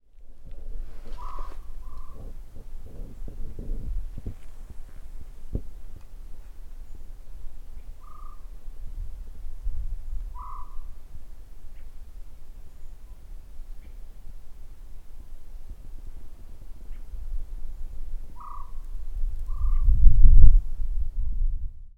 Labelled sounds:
Arabian Scops Owl (Otus pamelae)
- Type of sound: call
- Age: adult
- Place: Raidah Sanctuary, Abha, Aseer Province, Saudi Arabia
- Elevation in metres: 2500
- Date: 2022-03-28 06:00
- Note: Final calls, given at dawn of two Arabian Scops Owls, calling to playback in high altitude juniper forest and not far below the top of the escarpment at on the road through Raidah Protected Area